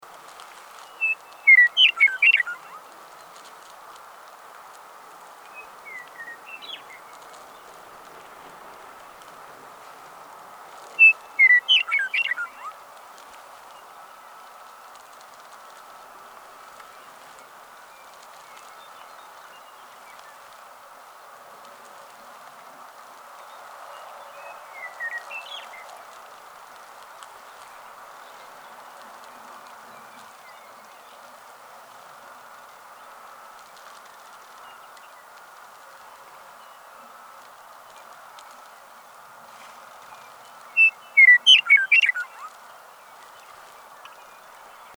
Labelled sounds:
Western Meadowlark (Sturnella neglecta)
- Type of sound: song
- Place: Flagler Reservoir State Wildlife Area, Kit Carson County, Colorado, United States
- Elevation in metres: 1400
- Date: 2015-04-17 13:05